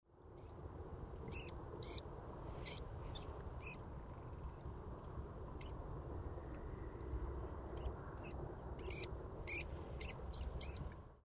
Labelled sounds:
Water Pipit (Anthus spinoletta)
- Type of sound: flight call
- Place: Ornakärr, Sweden
- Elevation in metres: 0
- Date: 2020-01-05 12:00
- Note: Call of 4 birds in flight just before settling in the grasslands